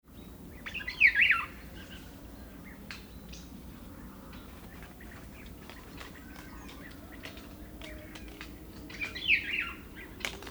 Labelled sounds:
Eurasian Golden Oriole (Oriolus oriolus)
- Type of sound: call, subsong
- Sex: male
- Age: adult
- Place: Kiskunhalas, Kiskunhalas District, Bács-Kiskun, Hungary
- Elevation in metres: 130
- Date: 2020-08-13 6:00